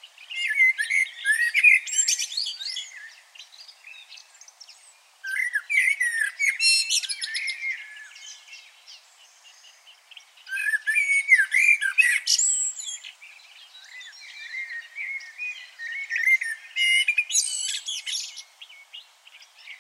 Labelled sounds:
Common Blackbird (Turdus merula)
- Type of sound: song